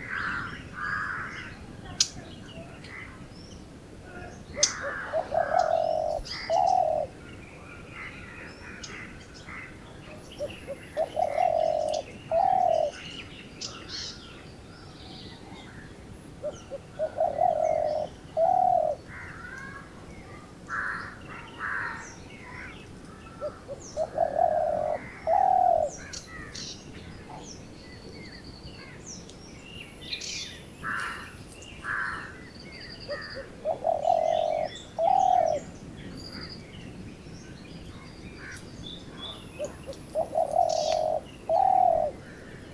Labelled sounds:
Spotted Dove (Spilopelia chinensis)
- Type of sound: call